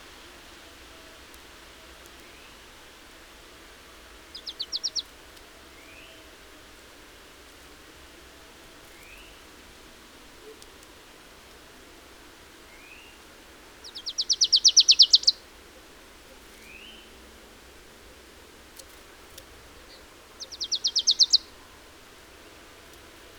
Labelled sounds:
Marsh Tit (Poecile palustris)
- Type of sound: song